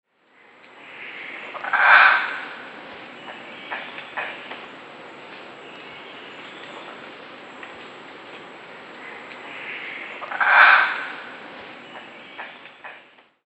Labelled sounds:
Black Hornbill (Anthracoceros malayanus)
- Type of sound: call
- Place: Toh Daeng, Thailand
- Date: 2003-07-27